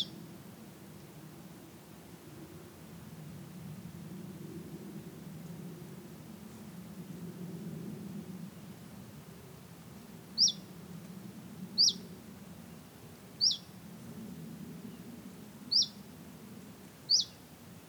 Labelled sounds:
Common Chiffchaff (Phylloscopus collybita)
- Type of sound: call